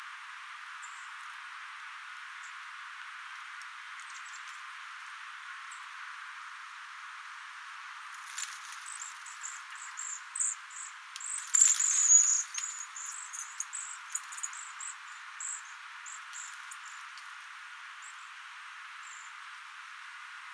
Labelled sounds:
Cedar Waxwing (Bombycilla cedrorum)
- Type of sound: call, flight call
- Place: Lake Massapoag, Sharon, Norfolk County, Massachusetts, United States
- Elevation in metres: 70
- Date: 2019-11-21 11:00